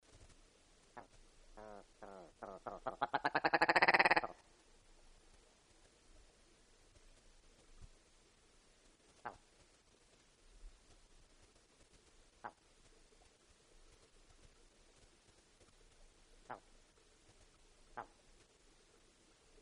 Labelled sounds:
Willow Ptarmigan (Lagopus lagopus)
- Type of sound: call
- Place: Tanada Lake, Wrangell - St. Elias National Park, Alaska, United States
- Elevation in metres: 902
- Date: 2015-04-25 06:53
- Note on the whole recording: Site was located in an open White Spruce stand near a tussock wetland area. Snow and ice likely persisted at the site through mid-April. Amplified +6 dBu for clarity. Clearest call begins at 2:39